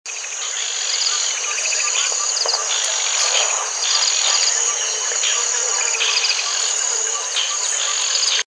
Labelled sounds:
Marsh Tchagra (Bocagia minuta)
- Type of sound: alarm call
- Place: Bunyaruguru (near Rubirizi), Bushenyi, Western Region, Uganda
- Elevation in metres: 1100
- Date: 2012-09-03 10:00
- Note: Responded to pishing